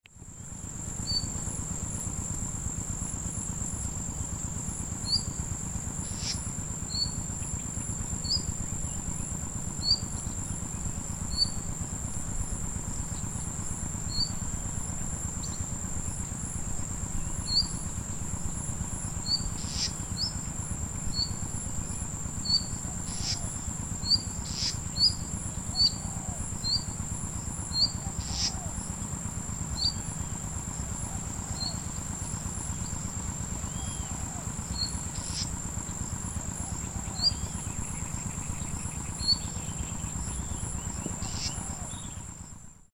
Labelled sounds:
Jerdon's Bush Chat (Saxicola jerdoni)
- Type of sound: call
- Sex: male
- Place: Nam Kham Nature Reserve, Chiang Saen District, Chiang Rai, Thailand
- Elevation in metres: 360
- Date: 2015-10-07 16:32